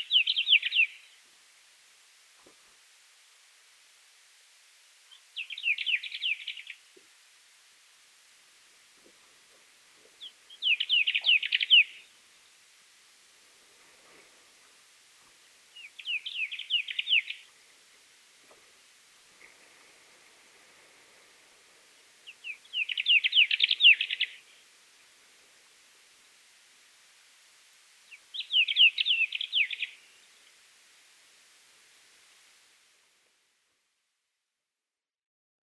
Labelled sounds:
White-crowned Wheatear (Oenanthe leucopyga)
- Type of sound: song